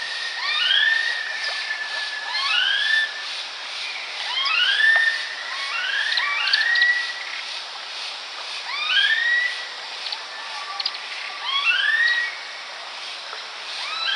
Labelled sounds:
Black-faced Cotinga (Conioptilon mcilhennyi)